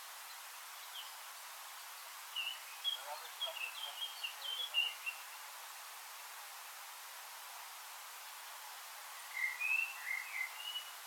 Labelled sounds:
Eurasian Blackcap (Sylvia atricapilla)
- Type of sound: song